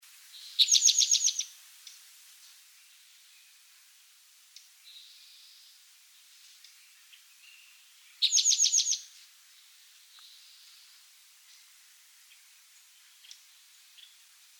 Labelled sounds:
Spotted Towhee (Pipilo maculatus)
- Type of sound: song
- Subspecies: megalonyx
- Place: Middle Peak, San Diego, California, United States
- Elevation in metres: 1500
- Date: 2000-06-11 07:30
- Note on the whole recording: a variant, rather hard trill